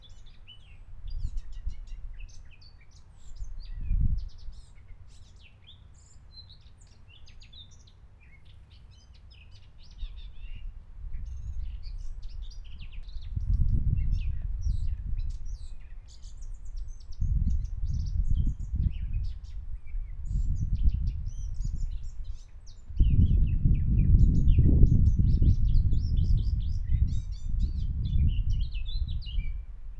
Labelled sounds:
Eurasian Blackcap (Sylvia atricapilla)
- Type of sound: song
- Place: Minnertsga, Waadhoeke, Friesland, Netherlands
- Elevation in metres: 0
- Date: 2024-04-19 12:30